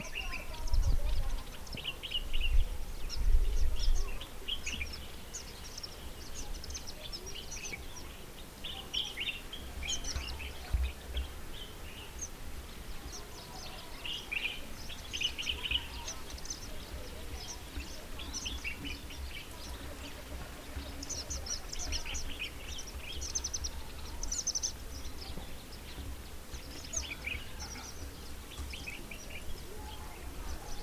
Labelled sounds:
Orange-cheeked Waxbill (Estrilda melpoda)
- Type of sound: call
- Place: Larabanga, West Gonja, Northern Region, Ghana
- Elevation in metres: 170
- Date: 2001-01-24 08:30
- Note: No modification. In the close vicinity of Larabanga, but no exact coordinates. Wooded savannah. Twittering calls of Estrilda melpoda, with ever-present Common Bulbul behind